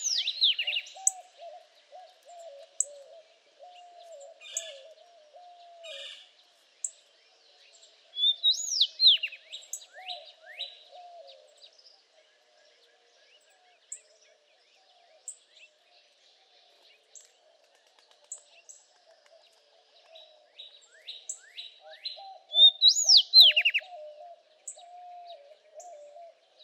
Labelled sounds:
Happy Wren (Pheugopedius felix)
- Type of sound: song